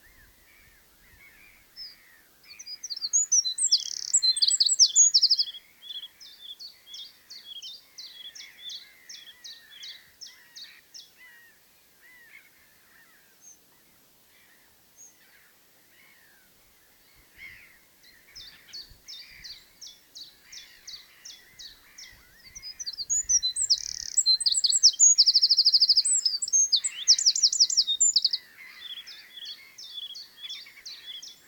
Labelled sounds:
Eurasian Wren (Troglodytes troglodytes)
- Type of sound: song